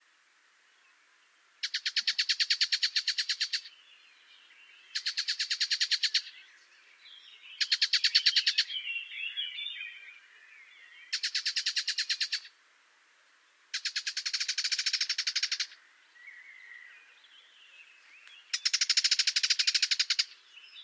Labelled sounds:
Sardinian Warbler (Curruca melanocephala)
- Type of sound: call
- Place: Verona, Province of Verona, Veneto, Italy
- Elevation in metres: 300
- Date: 2012-06-10 08:00